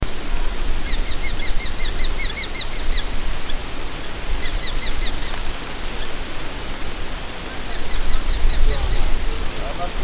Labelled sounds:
African Hobby (Falco cuvierii)
- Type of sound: call
- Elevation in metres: 50
- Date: 2021-10-30 17:20